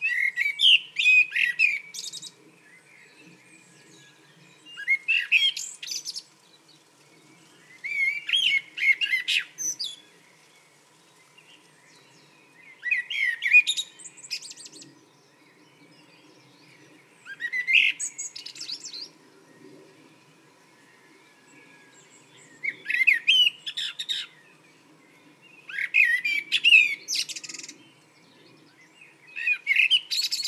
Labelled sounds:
Common Blackbird (Turdus merula)
- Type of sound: song